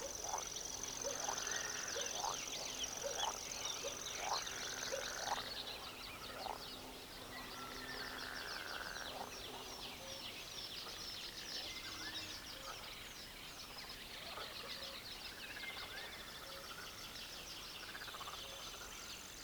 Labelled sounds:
Common Grasshopper Warbler (Locustella naevia)
- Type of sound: song